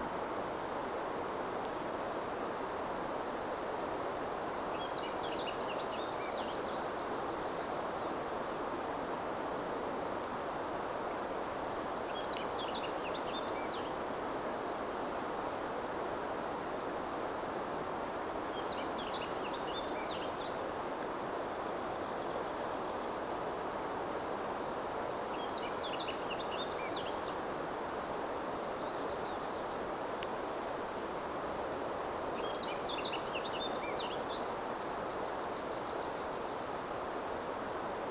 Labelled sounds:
Rustic Bunting (Emberiza rustica)
- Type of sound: song